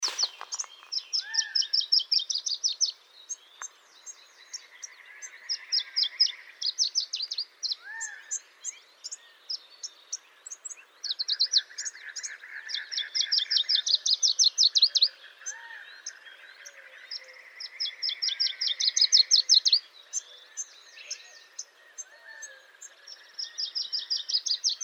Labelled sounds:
Lucy's Warbler (Leiothlypis luciae)
- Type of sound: call, dawn song
- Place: Portal, Arizona, United States
- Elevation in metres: 1400
- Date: 2015-05-06 05:17
- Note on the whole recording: different from the bird recorded earlier this morning (hence No 2), and perhaps consistent with the other day as well; using a few chip notes between songs along with the high notes, plus many more at the end of the recording